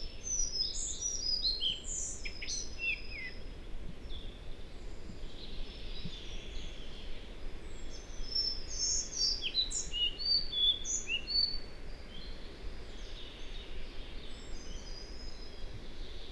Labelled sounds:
Collared Flycatcher (Ficedula albicollis)